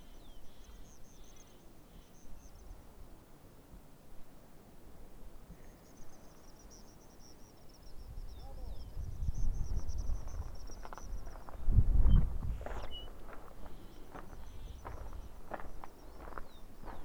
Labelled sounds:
Black-hooded Sierra Finch (Phrygilus atriceps)
- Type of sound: song